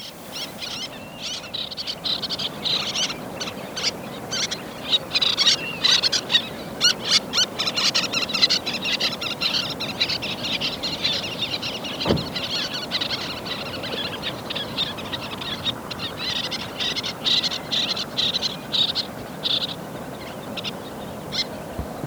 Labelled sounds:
Little Tern (Sternula albifrons)
- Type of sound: flight call
- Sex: female, male
- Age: adult
- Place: Karataş, Adana, Turkey
- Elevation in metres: 0
- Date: 2023-05-12 06:30